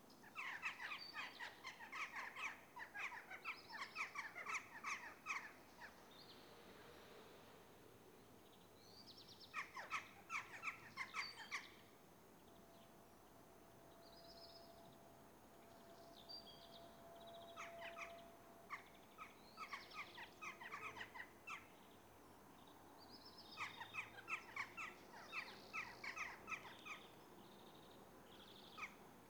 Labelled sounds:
Western Jackdaw (Coloeus monedula)
- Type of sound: call
- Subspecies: spermologus
- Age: adult
- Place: Arles, Bouches-du-Rhône, Provence-Alpes-Côte d'Azur, France
- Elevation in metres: 10
- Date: 2020-04-11 07:00